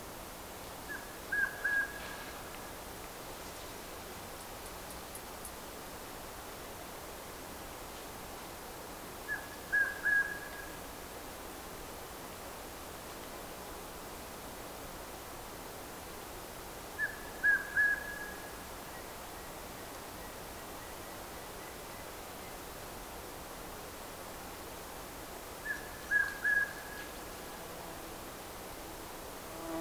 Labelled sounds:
Tawny Antpitta (Grallaria quitensis)
- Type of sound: song
- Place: Finca La Judea, Vereda Pedregales Alto, Génova, Quindio, Colombia
- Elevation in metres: 3400
- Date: 2009-04-12 10:15